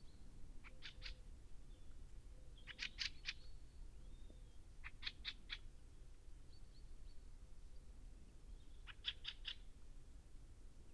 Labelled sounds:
Fieldfare (Turdus pilaris)
- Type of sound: call